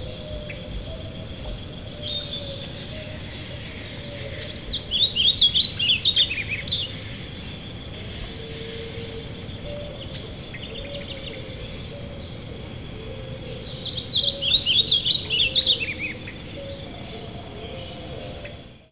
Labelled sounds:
Southern Yellowthroat (Geothlypis velata)
- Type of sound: song